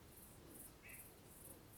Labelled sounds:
Little Bittern (Ixobrychus minutus)
- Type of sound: flight call
- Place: Gmina Krzemieniewo (near Bojanice), leszczyński, Wielkopolskie, Poland
- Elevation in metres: 100
- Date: 2021-08-05 01:48
- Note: Small orchard at the edge of the village. Nocturnal migration recording. Recorder Zoom H1n. No edit. Exactly the same location as on XC668309